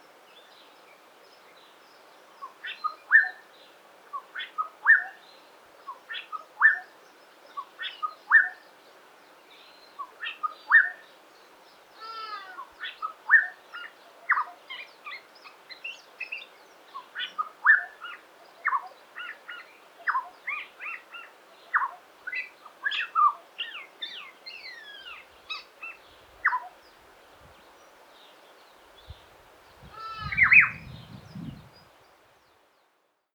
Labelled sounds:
Black-headed Oriole (Oriolus larvatus)
- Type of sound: song